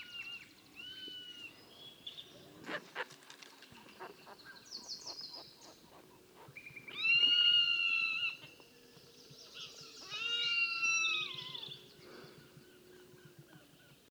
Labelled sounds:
Zone-tailed Hawk (Buteo albonotatus)
- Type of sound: call